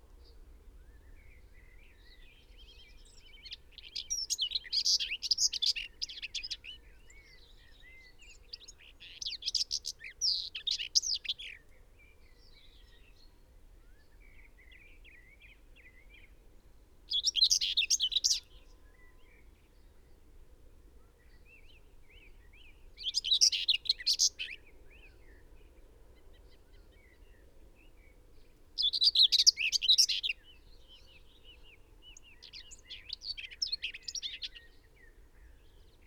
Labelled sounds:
Common Whitethroat (Curruca communis)
- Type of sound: song